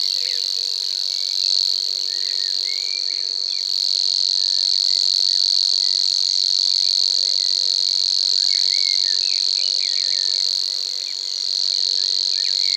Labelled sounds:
Savi's Warbler (Locustella luscinioides)